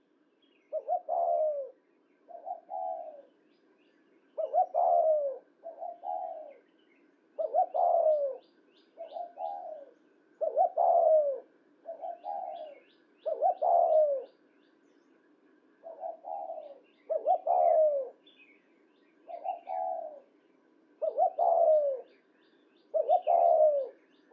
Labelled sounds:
Spotted Dove (Spilopelia chinensis)
- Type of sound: song
- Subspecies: chinensis
- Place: Pak Sha O, Sai Kung District, New Territories, Hong Kong, China
- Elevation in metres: 70
- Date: 2013-03-29 07:00
- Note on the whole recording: On roof of village house surrounded by evergreen broadleaf secondary woodland edge. Recorded from inside through single layer of roof tiles. 6dB LP 1.5kHz